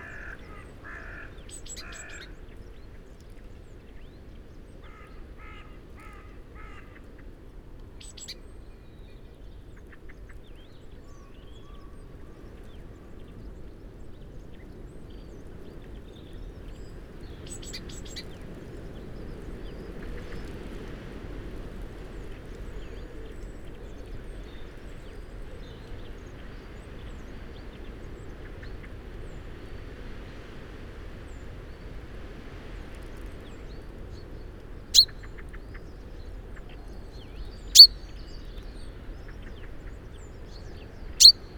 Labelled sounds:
Great Tit (Parus major)
- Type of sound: call